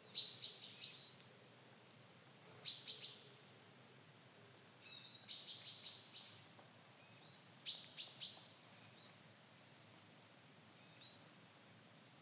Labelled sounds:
Common Chaffinch (Fringilla coelebs)
- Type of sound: call